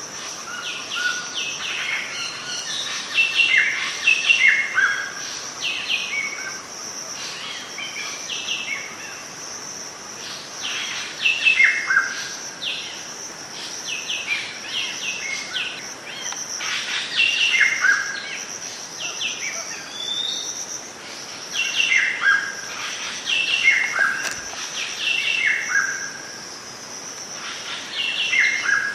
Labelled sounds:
Lesser Racket-tailed Drongo (Dicrurus remifer)
- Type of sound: alarm call